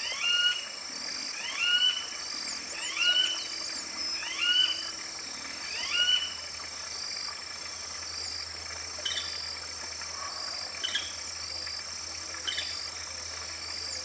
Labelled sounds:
Blackish Rail (Pardirallus nigricans)
- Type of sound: song